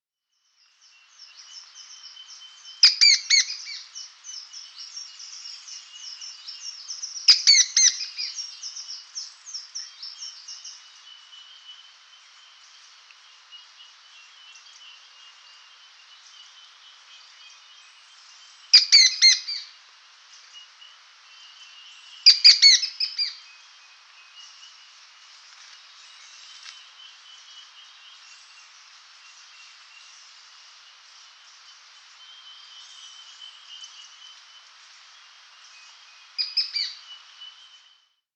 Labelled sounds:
Rusty-headed Spinetail (Synallaxis fuscorufa)
- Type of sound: song?
- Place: Santa Marta Lorenzo road, Magdalena, Colombia
- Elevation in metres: 500
- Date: 1994-01-03 06:15
- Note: ID certainty 100%. (Archiv. tape 24 side A track 38 seq. A)